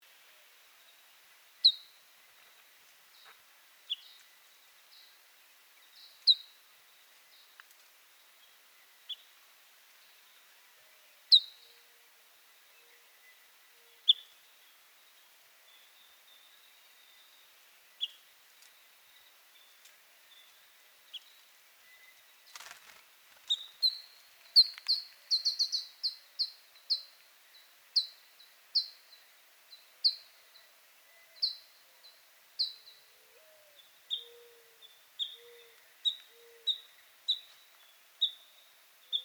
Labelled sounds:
Abert's Towhee (Melozone aberti)
- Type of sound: call
- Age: adult
- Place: Farm Units, Cibola National Wildlife Refuge, La Paz County, Arizona, United States
- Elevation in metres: 70
- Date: 2020-04-16 06:00
- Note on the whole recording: About 10m away in mixed cottonwood/mesquite planted area